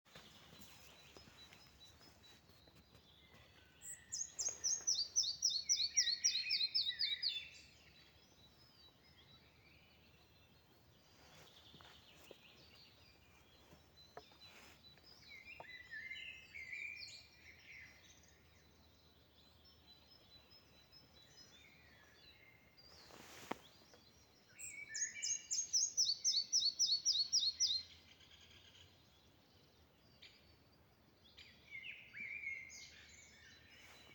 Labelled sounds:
Red-breasted Flycatcher (Ficedula parva)
- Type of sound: song
- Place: Örstig, Nyköping Municipality, Södermanland County, Sweden
- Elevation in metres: 20
- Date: 2023-05-14 10:00